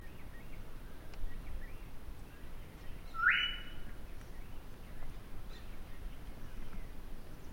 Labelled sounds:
Pale-browed Tinamou (Crypturellus transfasciatus)
- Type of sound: call
- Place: Via Achima/Los Corrales, near Reserva Jorupe (lower part), Macara, Loja, Ecuador
- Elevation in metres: 650
- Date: 2020-02-07 15:43